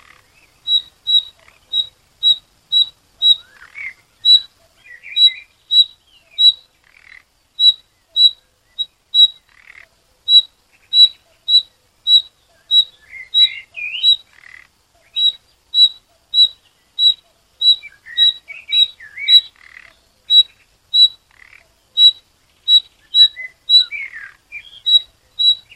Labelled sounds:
Common Nightingale (Luscinia megarhynchos)
- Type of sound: call